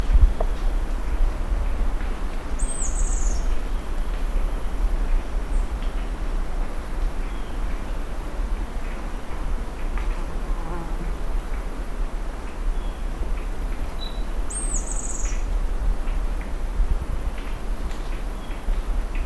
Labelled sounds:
Ashy-headed Tyrannulet (Phyllomyias cinereiceps)
- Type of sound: song
- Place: Canaan - Ratachal 1, Peru
- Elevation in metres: 2100
- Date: 2022-07-10 13:00